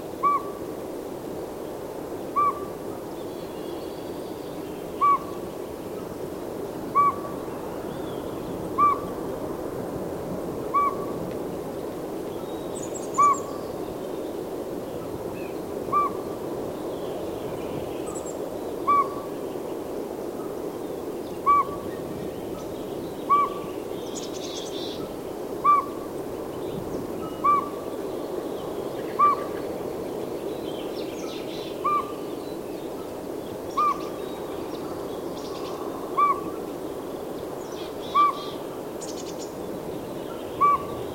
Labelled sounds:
Northern Pygmy Owl (Glaucidium californicum)
- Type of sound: call